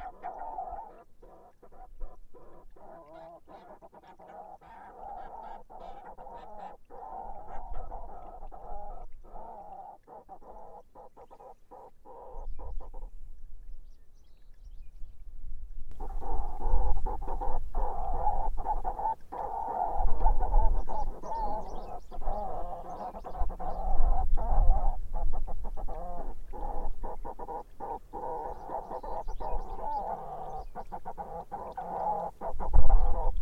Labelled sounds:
Antarctic Prion (Pachyptila desolata)